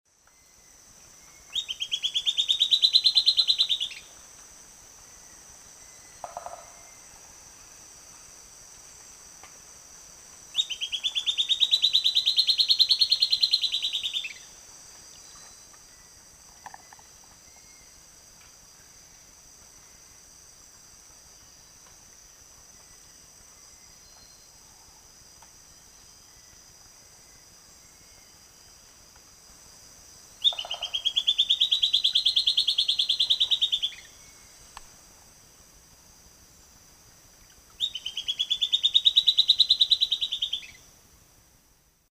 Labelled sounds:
Silvered Antbird (Sclateria naevia)
- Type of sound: song
- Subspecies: argentata
- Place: Orellana: 'Yuturi Lodge', s-bank Río Napo, Ecuador
- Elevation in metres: 220